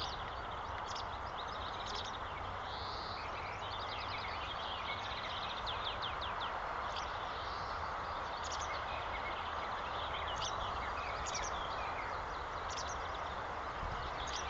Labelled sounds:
White Wagtail (Motacilla alba)
- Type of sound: alarm call